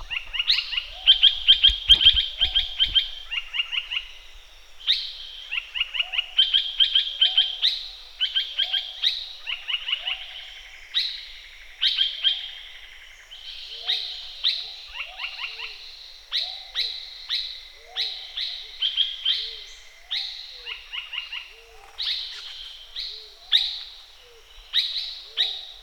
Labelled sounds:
Australian Logrunner (Orthonyx temminckii)
- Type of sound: call